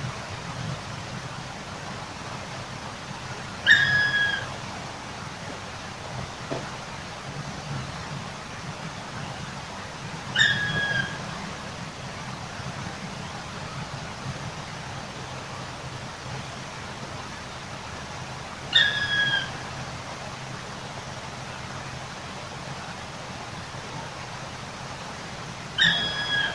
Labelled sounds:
Black Woodpecker (Dryocopus martius)